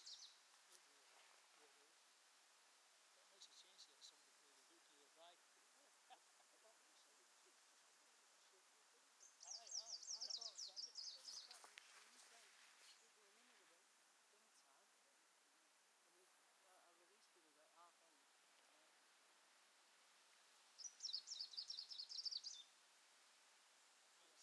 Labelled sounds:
Greenish Warbler (Phylloscopus trochiloides)
- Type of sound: song